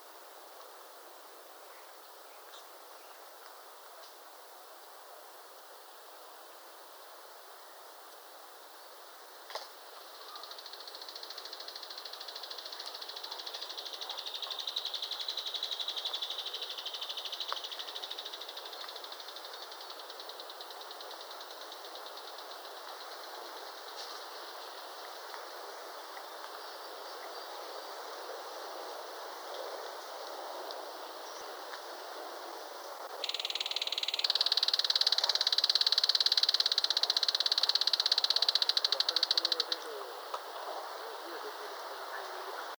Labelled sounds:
Olivaceous Woodcreeper (Sittasomus griseicapillus)
- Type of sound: call